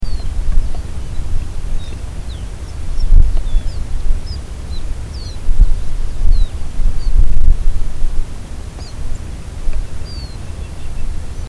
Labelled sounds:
Tawny-bellied Seedeater (Sporophila hypoxantha)
- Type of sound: song
- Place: Campo Grande, Itaiópolis, Santa Catarina, Brazil
- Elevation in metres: 908
- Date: 2009-02-20